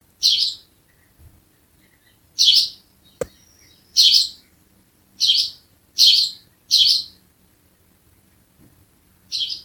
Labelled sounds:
Spanish Sparrow (Passer hispaniolensis)
- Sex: male
- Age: adult
- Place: Ljubač, Općina Ražanac, Zadarska županija, Croatia
- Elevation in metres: 10
- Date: 2021-05-14 07:00